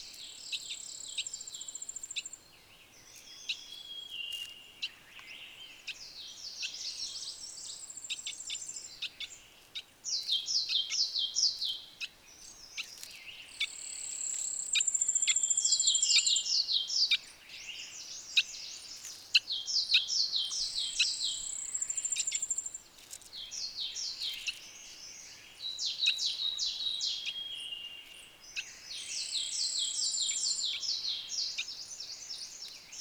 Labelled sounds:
Lemon-rumped Warbler (Phylloscopus chloronotus)
- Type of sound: call